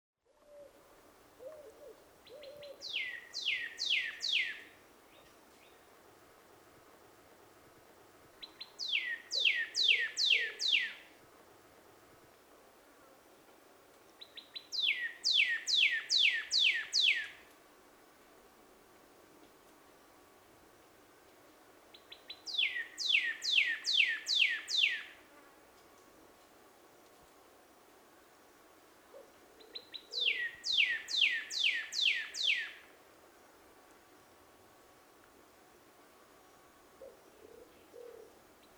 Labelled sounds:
Northern Cardinal (Cardinalis cardinalis)
- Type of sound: song
- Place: Sugarloaf Key, Monroe County, Florida, United States
- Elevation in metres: 0
- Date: 2014-07-05 11:59